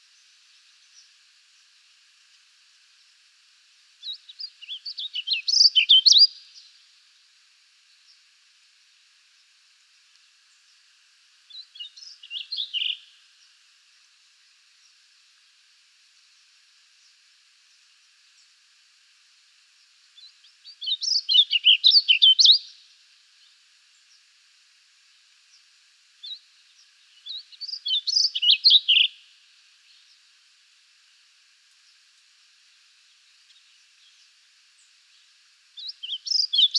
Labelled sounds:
Warbling Vireo (Vireo gilvus)
- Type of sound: song